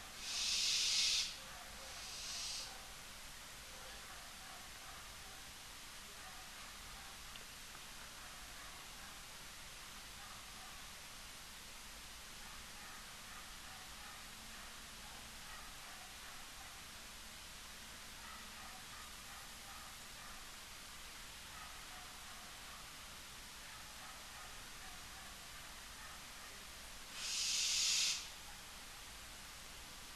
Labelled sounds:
Western Barn Owl (Tyto alba)
- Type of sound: begging call